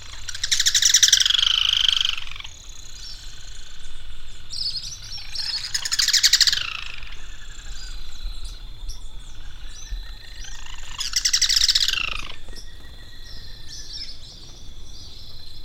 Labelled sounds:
Yellow-chinned Spinetail (Certhiaxis cinnamomeus)
- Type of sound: song